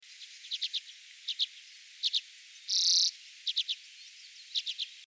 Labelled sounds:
Common Redpoll (Acanthis flammea)
- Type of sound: call, song
- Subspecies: flammea
- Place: Dwingelderveld, Drenthe, Netherlands
- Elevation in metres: 5
- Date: 2009-04-06